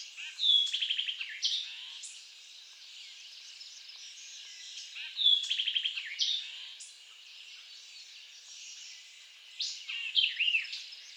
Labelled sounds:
White-eyed Vireo (Vireo griseus)
- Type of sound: dawn song